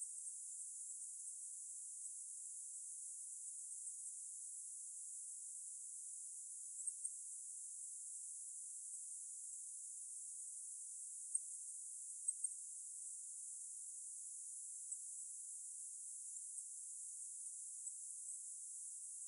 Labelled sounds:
Goldcrest (Regulus regulus)
- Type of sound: call